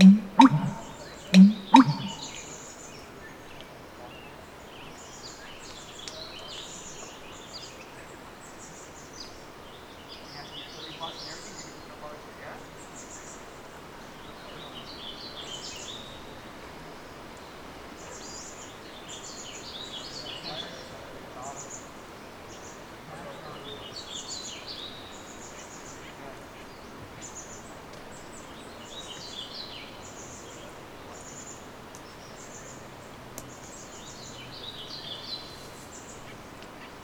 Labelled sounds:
American Bittern (Botaurus lentiginosus)
- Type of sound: song